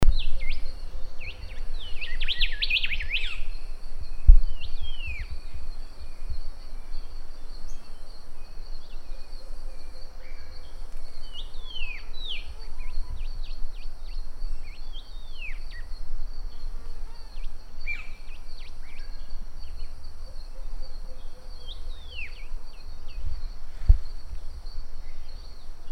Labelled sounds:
Rufous Whistler (Pachycephala rufiventris)
- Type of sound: song
- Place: Wooroonooran, Cairns Regional, Queensland, Australia
- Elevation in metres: 360
- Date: 2010-10-12 07:30
- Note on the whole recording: A Honey eater with a white stripe. Species not certain